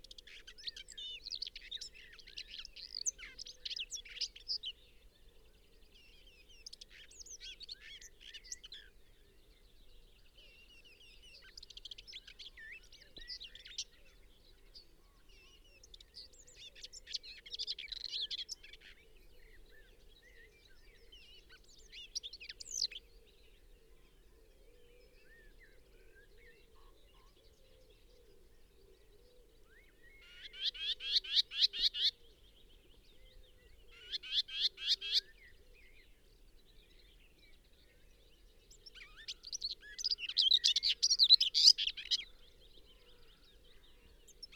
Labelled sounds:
Common Whitethroat (Curruca communis)